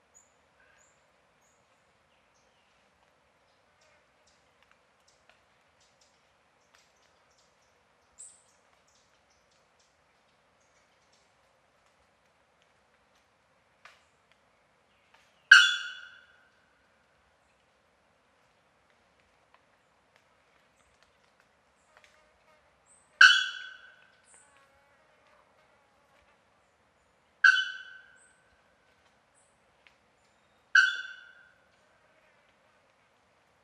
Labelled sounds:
Bare-throated Bellbird (Procnias nudicollis)
- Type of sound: song